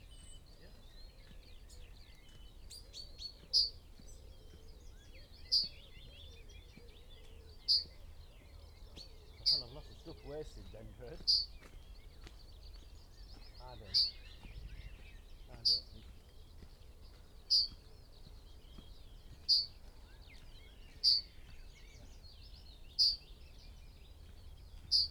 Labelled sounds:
Yellowhammer (Emberiza citrinella)
- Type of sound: call